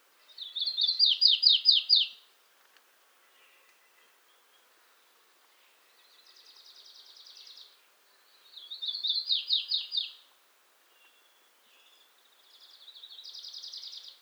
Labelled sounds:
Painted Whitestart (Myioborus pictus)